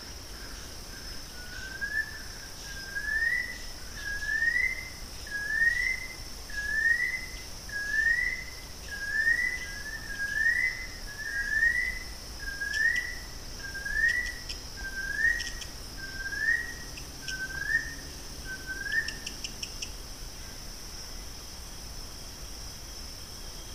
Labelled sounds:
Uniform Crake (Amaurolimnas concolor)
- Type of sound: song
- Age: adult
- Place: Joinville, Estrada do meio, Santa Catarina, Brazil
- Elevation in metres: 50
- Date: 2022-11-10 18:43